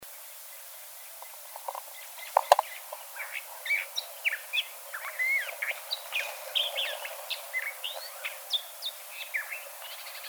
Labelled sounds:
Ocellated Thrasher (Toxostoma ocellatum)
- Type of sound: song
- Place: Oaxaca, Teotitlan de Valle, Mexico
- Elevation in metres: 1750
- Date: 2000-03-16 09:00
- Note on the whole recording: Song from deciduous dry scrubby oak and scrub